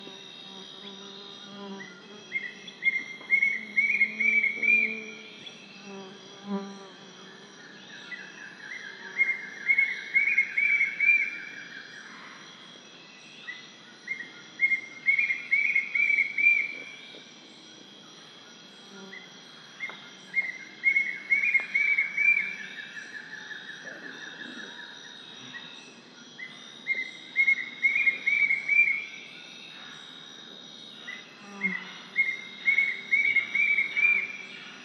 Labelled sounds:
Bright-rumped Attila (Attila spadiceus)
- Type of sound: dawn song
- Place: Nueva Esperanza, Federico Roman, Pando Department, Bolivia
- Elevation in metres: 140
- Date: 2021-08-22 06:28